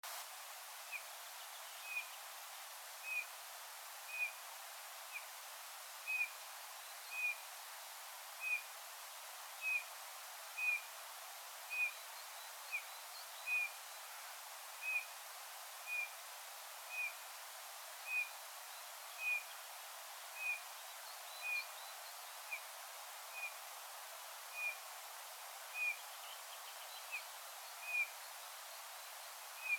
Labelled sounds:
Eurasian Bullfinch (Pyrrhula pyrrhula)
- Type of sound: call
- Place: Siebentischwald, Augsburg, Bavarian Swabia, Bavaria -rewe.tassi 1, Germany
- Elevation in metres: 500
- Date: 2017-03-12 10:30
- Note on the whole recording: "2 cuts" -- in mixed forest -sound was trapped ...habi:TASSI1Bto-bus -- Certhia familiaris: call & song-[between 1:11-2:40]